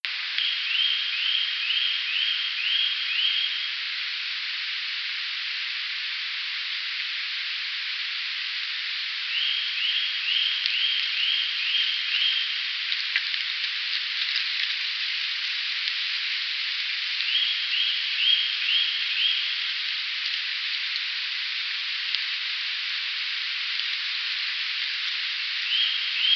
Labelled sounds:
Eurasian Nuthatch (Sitta europaea)
- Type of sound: call
- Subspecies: asiatica
- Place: Baikal Ringing Station, Tankhoy, Irkutsk, Russian Federation
- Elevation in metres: 440
- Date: 2018-06-09 14:52